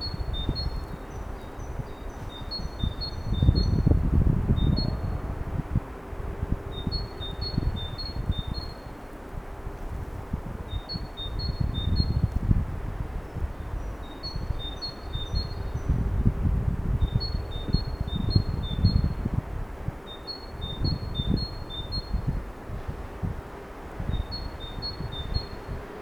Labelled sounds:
Great Tit (Parus major)
- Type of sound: song